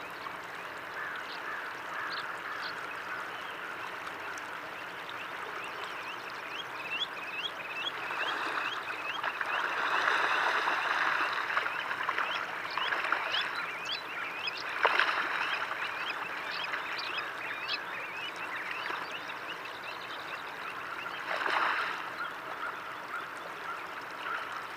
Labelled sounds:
Spotted Sandpiper (Actitis macularius)
- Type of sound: song